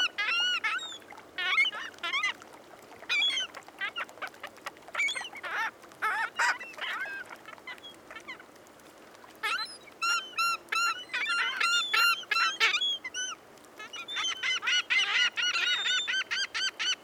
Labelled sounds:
Laughing Gull (Leucophaeus atricilla)
- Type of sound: call